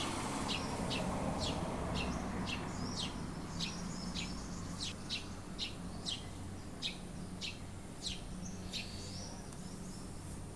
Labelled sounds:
Eurasian Tree Sparrow (Passer montanus)